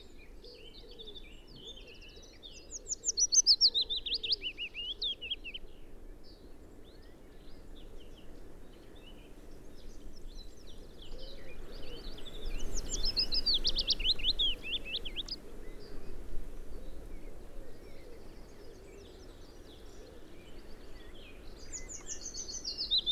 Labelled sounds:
Willow Warbler (Phylloscopus trochilus)
- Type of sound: song
- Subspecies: trochilus
- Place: Ryedale District (near West Lutton), North Yorkshire, England, United Kingdom
- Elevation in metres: 100
- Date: 2022-05-12 06:57